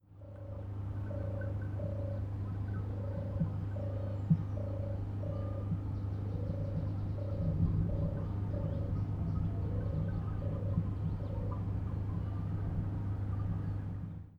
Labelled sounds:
European Turtle Dove (Streptopelia turtur)
- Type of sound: song
- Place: Comarca Centro (near Tejeda), Las Palmas, Canarias, Spain
- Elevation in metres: 1000
- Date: 2016-04-16 12:00
- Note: ZOOM H2n ; Low Pass Filter 1000Hz 6db